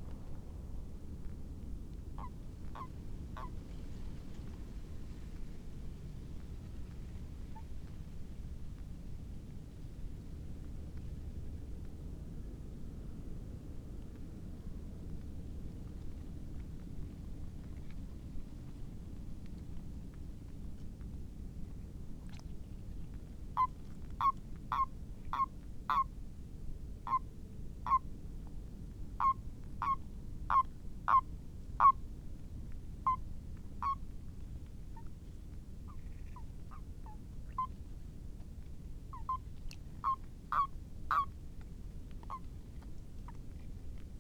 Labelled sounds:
Common Toad (Bufo bufo)
- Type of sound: advertisement call